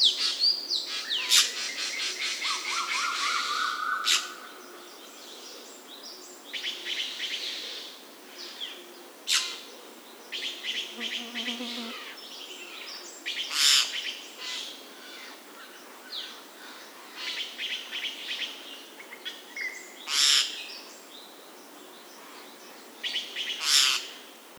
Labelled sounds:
Red-billed Starling (Spodiopsar sericeus)
- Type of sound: call